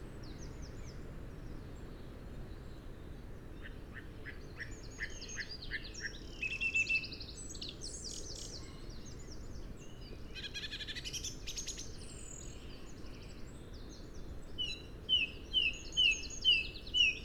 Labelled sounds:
Song Thrush (Turdus philomelos)
- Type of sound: song